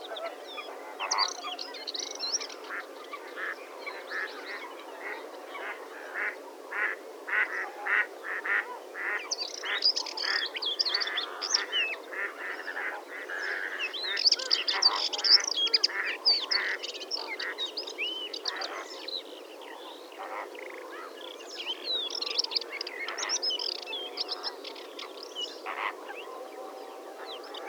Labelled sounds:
Spectacled Warbler (Curruca conspicillata)